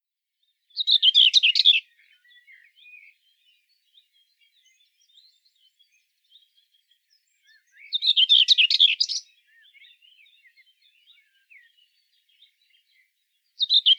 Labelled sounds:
Common Whitethroat (Curruca communis)
- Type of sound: song
- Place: Essen-Fischlaken, Ruhrgebiet, Nordrhein-Westfalen, Germany
- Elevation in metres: 120
- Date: 2017-06-18 05:15